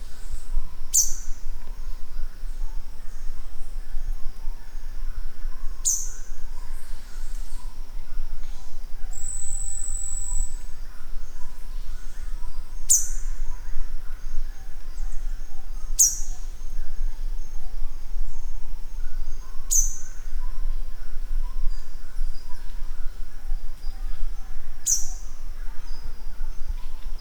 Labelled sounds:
Chestnut-capped Warbler (Basileuterus delattrii)
- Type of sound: call
- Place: Coiba Island, Coiba National Park, Veraguas, Panama
- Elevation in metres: 10
- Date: 2018-08-25 16:35